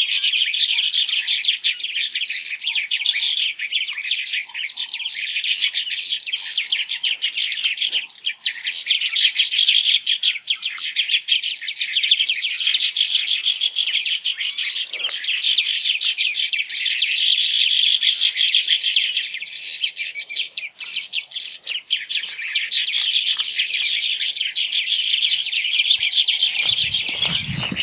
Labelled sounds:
Green-capped Eremomela (Eremomela scotops)
- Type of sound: call